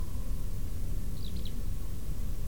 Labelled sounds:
Eurasian Skylark (Alauda arvensis)
- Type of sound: flight call, nocturnal flight call
- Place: Great Britain (near Hunmanby), North Yorkshire, England, United Kingdom
- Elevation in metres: 60
- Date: 2021-03-22 22:47